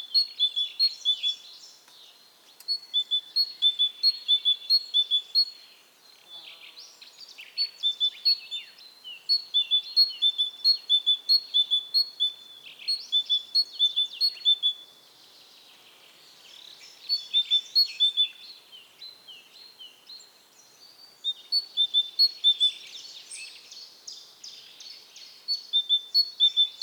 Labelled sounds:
Great Tit (Parus major)
- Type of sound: song